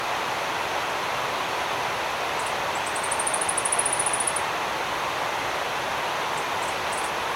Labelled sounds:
Pearled Treerunner (Margarornis squamiger)
- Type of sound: call
- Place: Sendero Termas de Papallacta, Quijos, Napo, Ecuador
- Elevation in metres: 3300
- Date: 2021-12-12 16:30